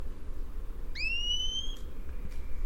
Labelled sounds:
Grey-capped Tyrannulet (Phyllomyias griseocapilla)
- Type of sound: call
- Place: Itatiaia National Park (near Itatiaia), Itamonte, Minas Gerais, Brazil
- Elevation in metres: 2000
- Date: 2018-07-07 07:30